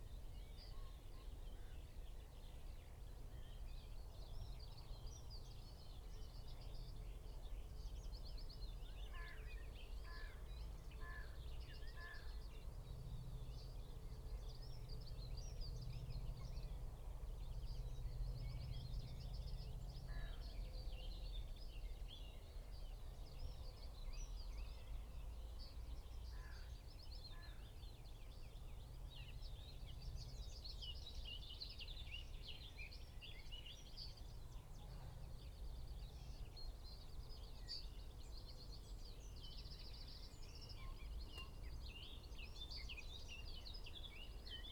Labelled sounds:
Willow Warbler (Phylloscopus trochilus)
- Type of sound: song